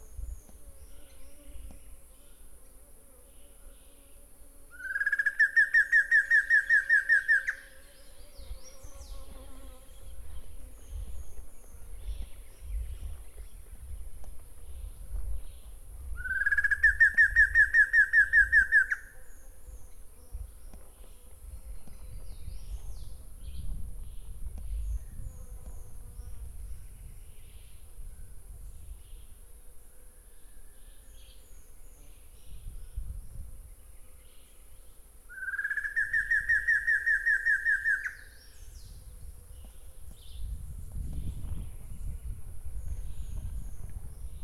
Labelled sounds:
Giant Antshrike (Batara cinerea)
- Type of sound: song